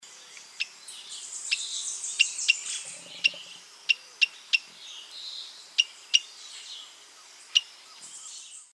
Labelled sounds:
Eared Pygmy Tyrant (Myiornis auricularis)
- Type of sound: call
- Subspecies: auricularis
- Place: 6km north of Perequê, RJ, Brazil
- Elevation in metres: 50
- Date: 2001-09-10 09:35
- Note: Secondary growth near humid forest